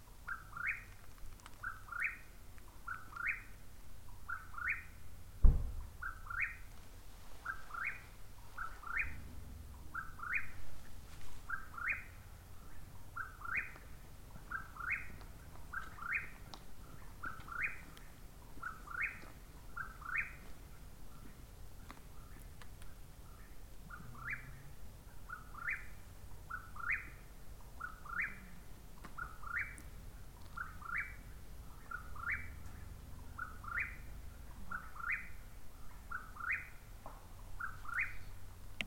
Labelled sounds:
Mexican Whip-poor-will (Antrostomus arizonae)
- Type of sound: song